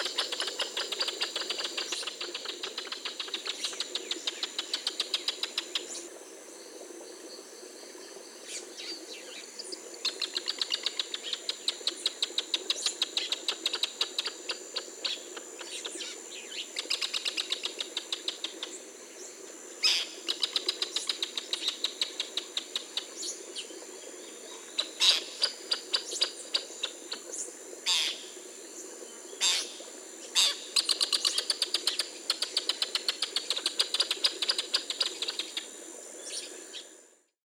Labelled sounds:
Northern Jacana (Jacana spinosa)
- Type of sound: call